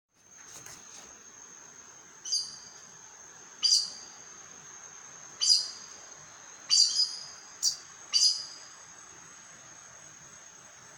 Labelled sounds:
Collared Aracari (Pteroglossus torquatus)
- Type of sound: song
- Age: adult
- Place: El Valle de Antón, Coclé Province, Panama
- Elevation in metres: 600
- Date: 2021-09-25 15:30
- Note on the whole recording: These two aracaris started singing a few minutes before I got into position to start recording, so they sang like this for about 13 minutes total. There is some noise from a creek and some insects in the background